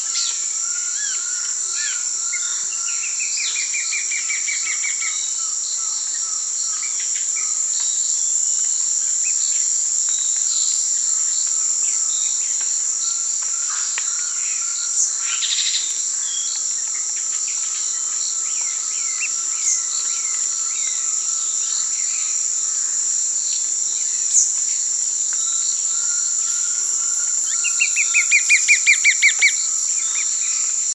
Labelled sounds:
White-flanked Antwren (Myrmotherula axillaris)